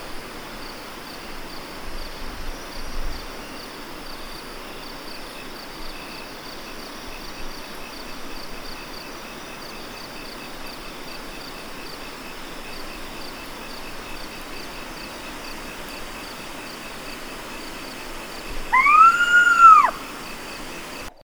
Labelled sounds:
Mottled Owl (Strix virgata)
- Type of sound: canto